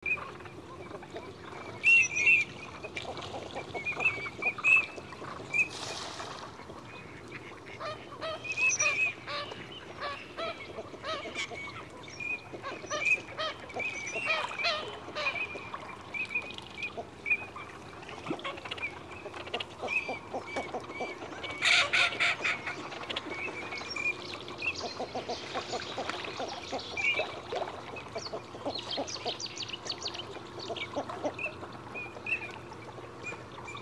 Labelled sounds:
Eurasian Teal (Anas crecca)
- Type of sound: song
- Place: Saintes-Maries-de-la-Mer, Bouches-du-Rhone, Provence-Alpes-Côte d'Azur, France
- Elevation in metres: 0
- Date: 1993-12-13 19:00